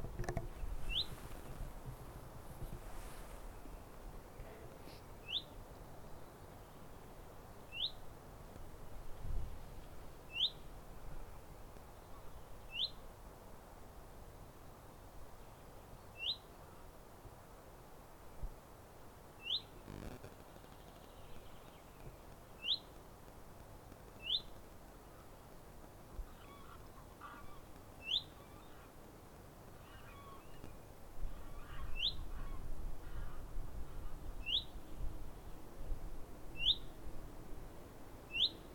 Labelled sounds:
Common Chaffinch (Fringilla coelebs)
- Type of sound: call